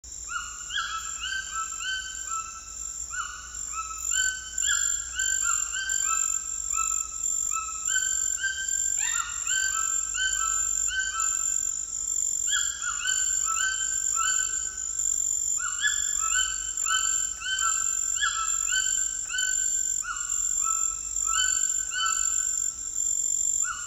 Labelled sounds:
White-throated Toucan (Ramphastos tucanus)
- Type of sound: song
- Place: Centro de Investigación y Conservación de Río Los Amigos (CICRA), Peru
- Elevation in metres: 260
- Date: 2018-06-18 10:00